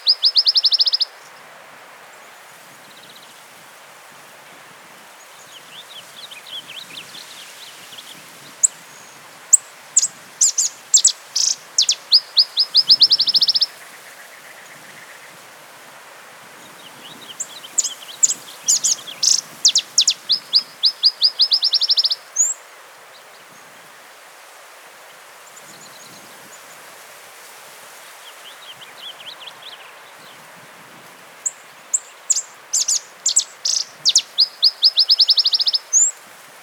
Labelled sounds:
Botteri's Sparrow (Peucaea botterii)
- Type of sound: song